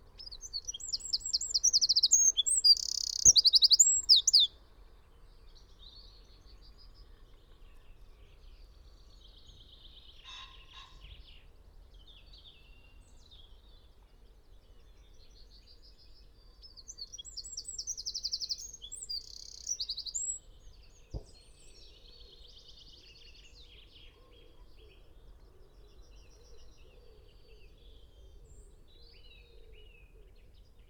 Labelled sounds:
Eurasian Wren (Troglodytes troglodytes)
- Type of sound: song